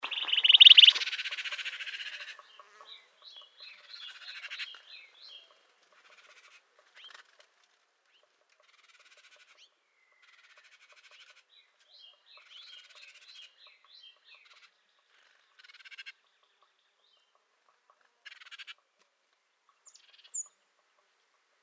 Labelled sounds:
Juniper Titmouse (Baeolophus ridgwayi)
- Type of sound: call, song
- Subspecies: ridgwayi
- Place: Portal, Arizona, United States
- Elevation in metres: 1400
- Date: 2015-06-01 08:01
- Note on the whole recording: family group of four low in junipers; includes same bird as brief song recorded earlier